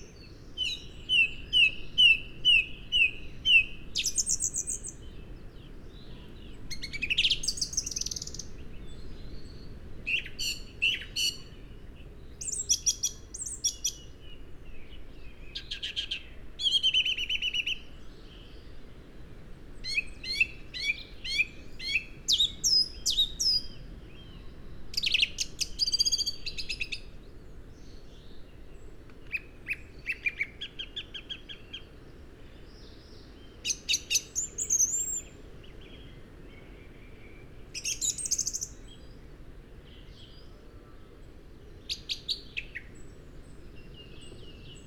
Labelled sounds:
Song Thrush (Turdus philomelos)
- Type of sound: song